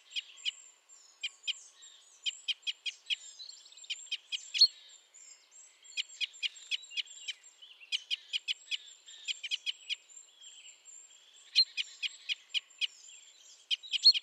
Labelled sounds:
Red Crossbill (Loxia curvirostra)